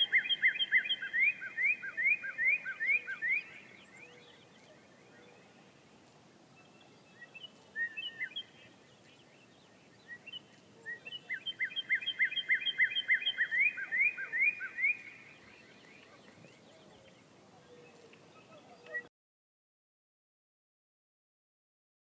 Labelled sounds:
Northern Cardinal (Cardinalis cardinalis)
- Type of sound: song